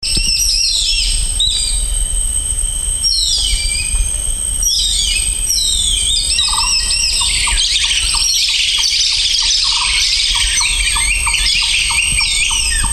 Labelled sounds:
Dusky Broadbill (Corydon sumatranus)
- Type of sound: call, song
- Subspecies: sumatranus
- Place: Panti Bird Sanctuary, Johor, Malaysia
- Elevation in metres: 50
- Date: 2010-07-11
- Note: A group of 5 birds